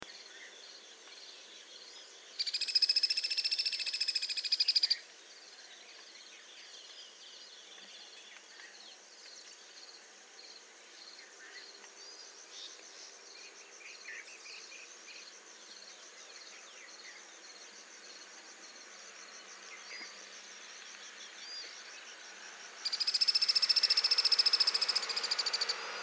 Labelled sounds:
Brown-capped Pygmy Woodpecker (Yungipicus nanus)
- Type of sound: call
- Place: Ganjem, North Goa, Goa, India
- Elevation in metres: 30
- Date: 2020-01-17 17:40